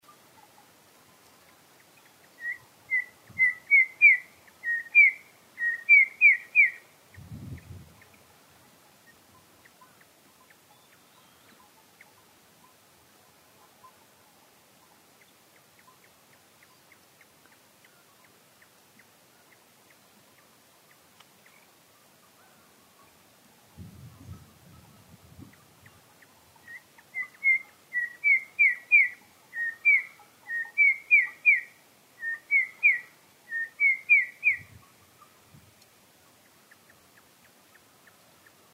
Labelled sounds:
White-browed Antpitta (Hylopezus ochroleucus)
- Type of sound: song
- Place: Mirangaba, Bahia, Brazil
- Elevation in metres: 850
- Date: 2015-07-26 08:30